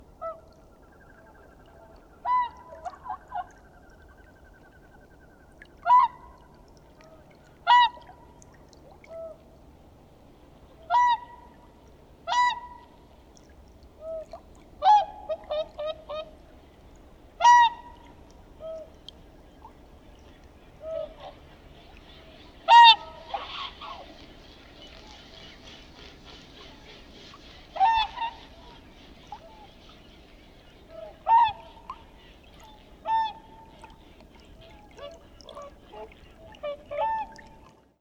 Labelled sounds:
Whooper Swan (Cygnus cygnus)
- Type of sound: flight call
- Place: Ultervik, Umeå Municipality, Västerbottens län, Sweden
- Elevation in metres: 0
- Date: 2019-10-28 09:00